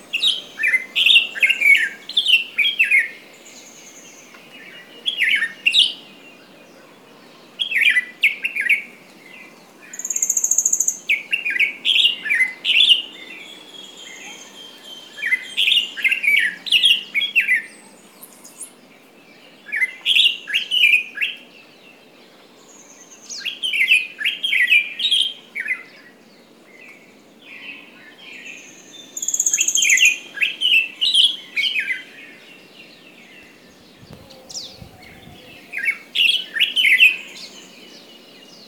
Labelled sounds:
Red-whiskered Bulbul (Pycnonotus jocosus)
- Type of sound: song